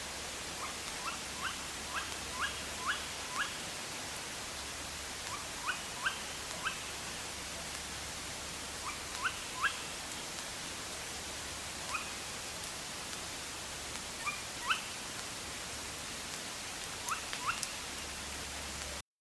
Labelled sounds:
Tawny Owl (Strix aluco)
- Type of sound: call
- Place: Pléhédel, Côtes-d'Armor, Bretagne, France
- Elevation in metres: 90
- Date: 2020-07-16 02:30
- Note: I guess it's Strix aluco but I didn't find anything like it on the site. I think of a female, an opinion on this sound ?